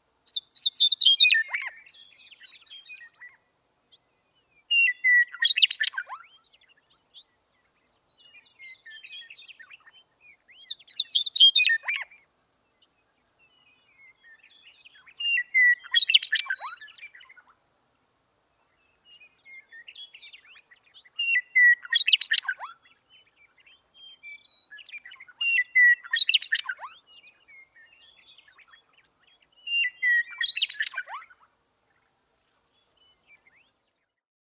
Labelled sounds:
Western Meadowlark (Sturnella neglecta)
- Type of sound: song